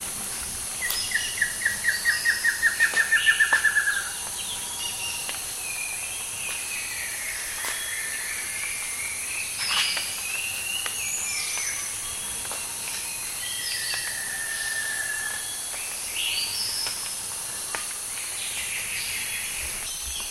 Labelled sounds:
Scarlet-rumped Trogon (Harpactes duvaucelii)
- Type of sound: song
- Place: Taman Negara, Pahang, Malaysia
- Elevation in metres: 100
- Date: 2013-09-10 10:30